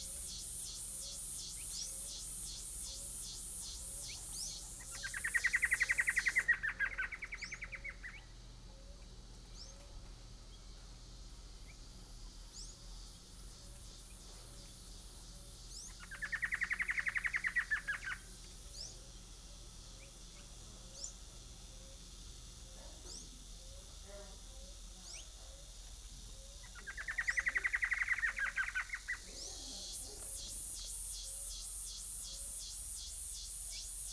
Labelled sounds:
Large-billed Antwren (Herpsilochmus longirostris)